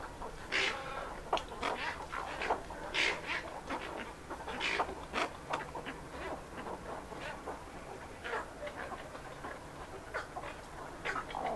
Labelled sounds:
Western Cattle Egret (Bubulcus ibis)
- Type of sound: call
- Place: La Puebla del Río, Sevilla, Andalucía, Spain
- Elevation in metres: 10
- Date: 2016-02-07 19:00